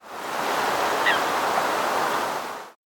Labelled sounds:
Eurasian Coot (Fulica atra)
- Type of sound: flight call
- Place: Hägendorf, Olten, Solothurn, Switzerland
- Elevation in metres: 500
- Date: 2017-05-08 22:43